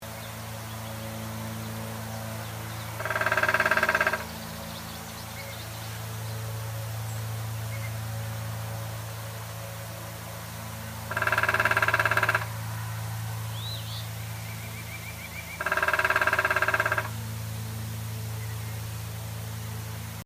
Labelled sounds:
Downy Woodpecker (Dryobates pubescens)
- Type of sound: drumming
- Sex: female
- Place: Tama (near Burlington), Des Moines, Iowa, United States
- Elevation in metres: 220
- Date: 2017-04-23 15:30
- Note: About 25ft above me in a maple tree. Amplified and high pass filter with Audacity